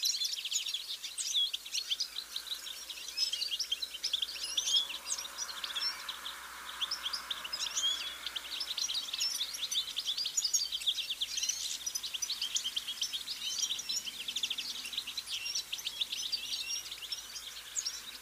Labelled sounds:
European Goldfinch (Carduelis carduelis)